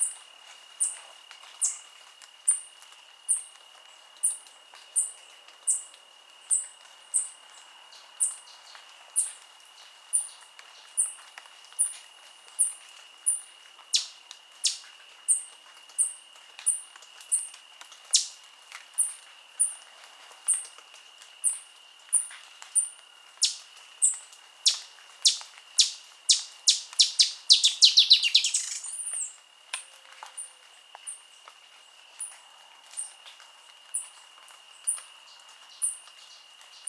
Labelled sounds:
Common Bush Tanager (Chlorospingus flavopectus)
- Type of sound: song